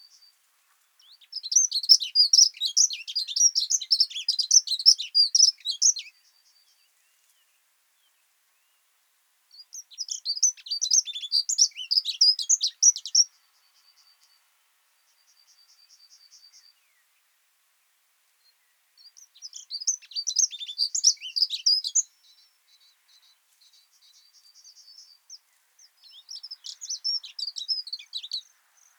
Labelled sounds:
Dunnock (Prunella modularis)
- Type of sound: song
- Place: Saint-Amand-les-Eaux, Nord, Hauts-de-France, France
- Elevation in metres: 20
- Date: 2016-06-15 21:00